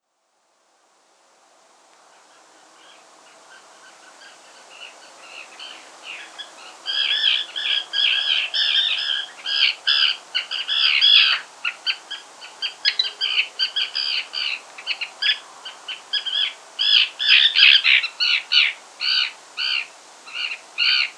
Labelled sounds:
Common Tern (Sterna hirundo)
- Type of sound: flight call, nocturnal flight call
- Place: Arnhem, Arnhem, Gelderland, Netherlands
- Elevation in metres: 10
- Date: 2019-04-24 03:44